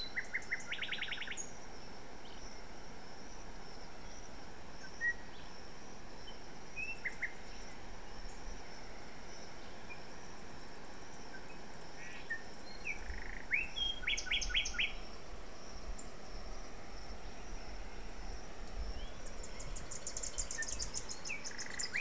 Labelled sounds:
Sinaloa Wren (Thryophilus sinaloa)
- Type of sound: song